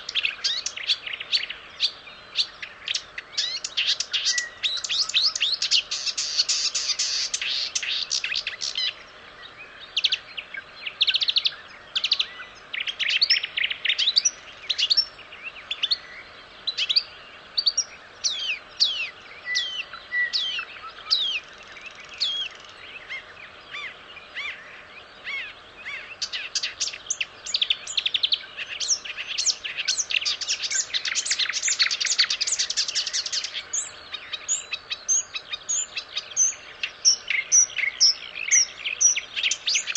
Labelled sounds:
Marsh Warbler (Acrocephalus palustris)
- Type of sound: song